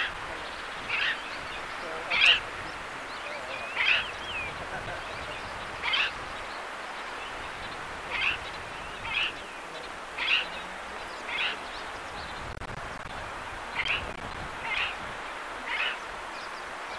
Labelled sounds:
Szechenyi's Monal-Partridge (Tetraophasis szechenyii)
- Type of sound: call